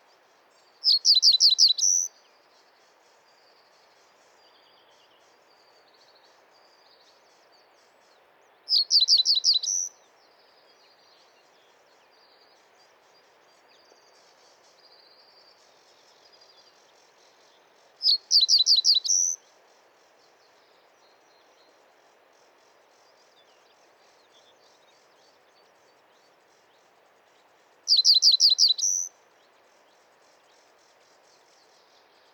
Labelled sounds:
Common Reed Bunting (Emberiza schoeniclus)
- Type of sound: song